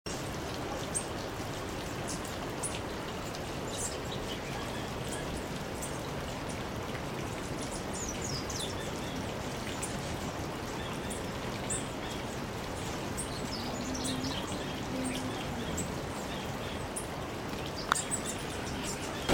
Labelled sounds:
Indigo-capped Hummingbird (Saucerottia cyanifrons)
- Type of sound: song
- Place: Jardin Encantado (San Francisco, Cundinamarca), Colombia
- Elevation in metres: 2100
- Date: 2012-12-06 11:30